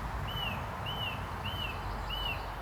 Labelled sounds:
Eurasian Nuthatch (Sitta europaea)
- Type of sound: call
- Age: adult
- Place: South Somerset District (near Fivehead), Somerset, England, United Kingdom
- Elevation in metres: 90
- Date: 2024-04-14 11:30
- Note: Calls from bird in mature oak